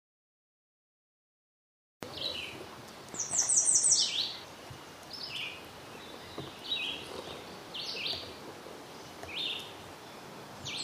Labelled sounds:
American Redstart (Setophaga ruticilla)
- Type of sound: song
- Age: adult
- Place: Busti (near Jamestown), Chautauqua County, New York, United States
- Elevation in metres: 460
- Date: 2023-06-04 07:30
- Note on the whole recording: Habitat: Young floodplain deciduous forest along a paved Bike-path between the Chadakoin River and a reclaimed landfill/industrial Area. High Pass Filter Used at 250 Hz, Normalized to -3dB. Background Species: Red-eyed Vireo, Common Grackle